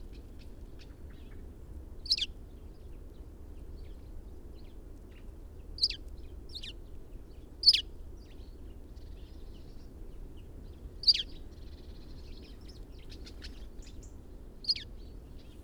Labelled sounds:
Eurasian Tree Sparrow (Passer montanus)